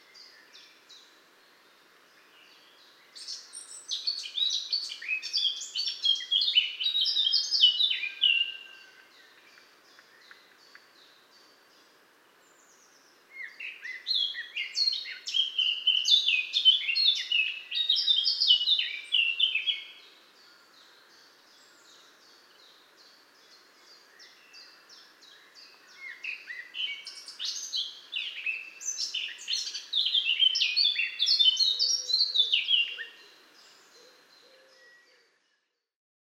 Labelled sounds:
Eurasian Blackcap (Sylvia atricapilla)
- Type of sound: song